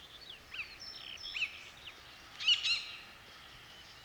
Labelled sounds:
Eurasian Golden Oriole (Oriolus oriolus)
- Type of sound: call
- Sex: male
- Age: adult
- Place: Chassey, Côte-d'Or, Bourgogne-Franche-Comté, France
- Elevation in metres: 320
- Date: 2023-07-16 07:30
- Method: in the hand